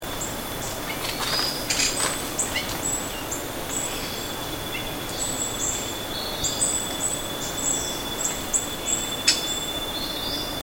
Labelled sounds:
Philippine Pygmy Woodpecker (Yungipicus maculatus)
- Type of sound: call
- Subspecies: menagei
- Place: Negros; Mt. Canlaon, Philippines
- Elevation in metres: 850
- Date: 2010-04-29
- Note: Previously published on AVoCet as AV10670. Certainty: 100%. ID determined by: not specifically indicated; recordist normally sees birds recorded and indicates if any question; distinctive in area. GPS: estimate from Google Earth